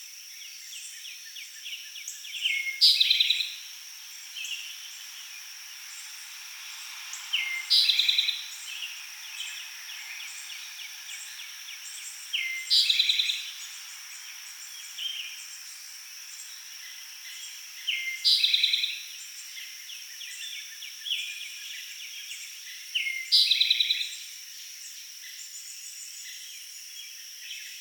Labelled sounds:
Eastern Towhee (Pipilo erythrophthalmus)
- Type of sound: song
- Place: Hendrix Habitat - Fairview, Williamson County, Tennessee, United States
- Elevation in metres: 260
- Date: 2020-06-29 06:30